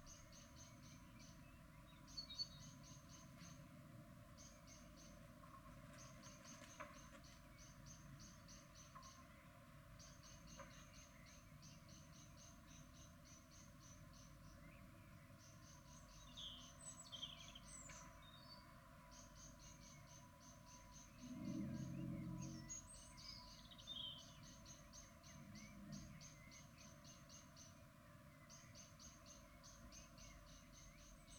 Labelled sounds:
Common Blackbird (Turdus merula)